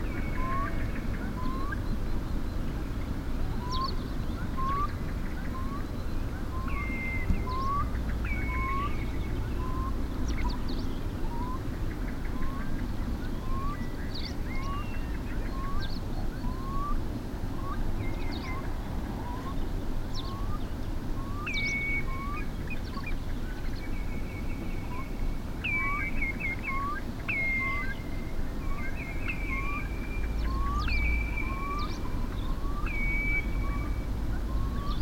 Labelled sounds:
Eurasian Curlew (Numenius arquata)